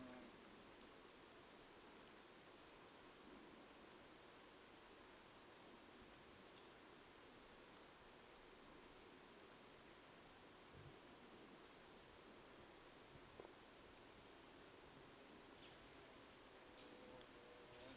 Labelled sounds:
Eurasian Pygmy Owl (Glaucidium passerinum)